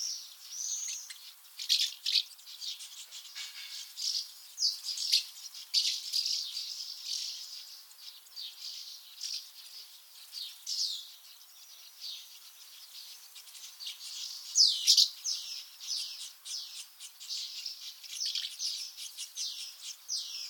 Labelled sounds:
Common House Martin (Delichon urbicum)